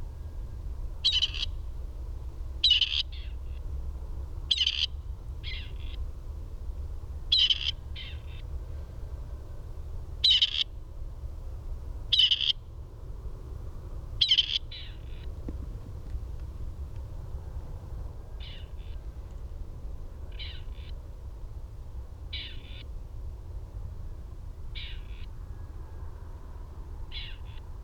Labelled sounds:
Grey Partridge (Perdix perdix)
- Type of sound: call